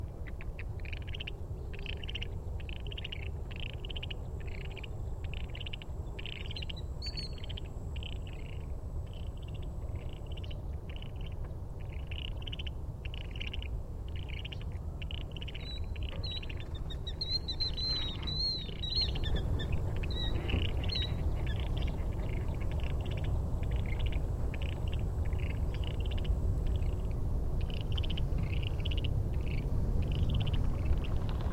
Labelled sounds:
Clark's Grebe (Aechmophorus clarkii)
- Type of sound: call
- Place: Nabor Carillo, Estado de México, Mexico
- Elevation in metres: 2200
- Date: 2016-04-10 14:30
- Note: low calls during courtship